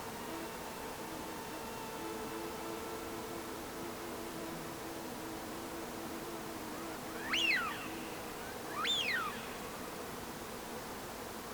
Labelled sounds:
Eurasian Wigeon (Mareca penelope)
- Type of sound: song